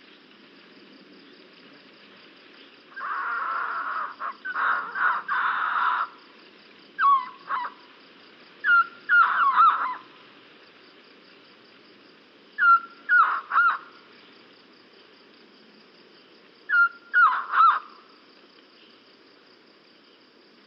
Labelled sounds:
Romblon Hawk-Owl (Ninox spilonotus)
- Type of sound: song